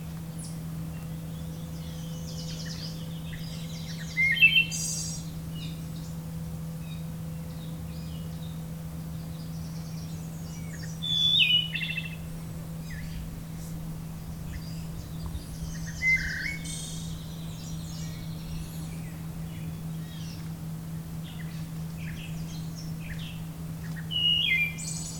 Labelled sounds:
Wood Thrush (Hylocichla mustelina)
- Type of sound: song